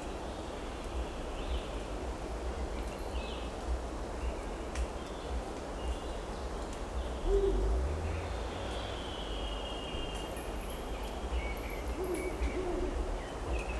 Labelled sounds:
Ural Owl (Strix uralensis)